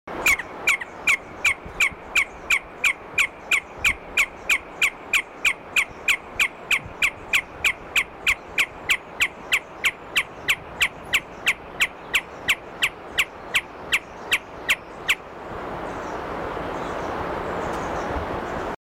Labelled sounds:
Rufous-vented Tapaculo (Scytalopus femoralis)
- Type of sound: song
- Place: Satipo road, Junin, Peru
- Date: 2003-06-20
- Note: probably after playback